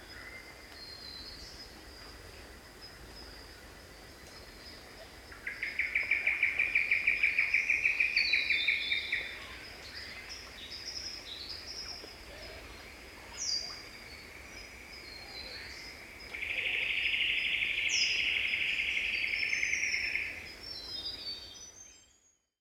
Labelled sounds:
Lewin's Honeyeater (Meliphaga lewinii)
- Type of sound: song